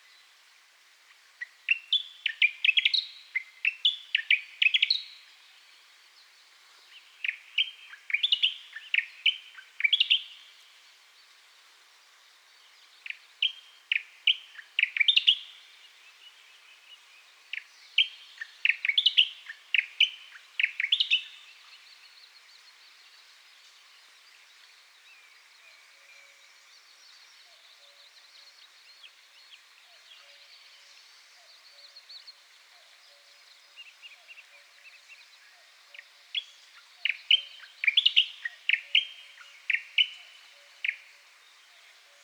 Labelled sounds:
Gray's Grasshopper Warbler (Helopsaltes fasciolatus)
- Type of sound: song
- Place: Bol'shaya Rechka, Irkutsky District, Irkutskaya oblast', Russian Federation
- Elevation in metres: 460
- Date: 2019-06-18 11:00